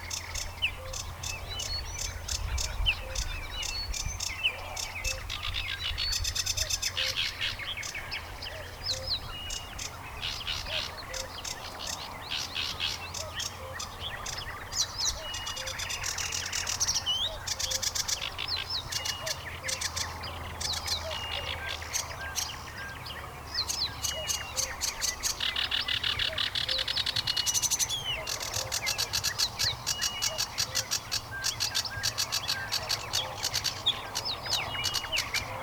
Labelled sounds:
Sedge Warbler (Acrocephalus schoenobaenus)
- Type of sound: song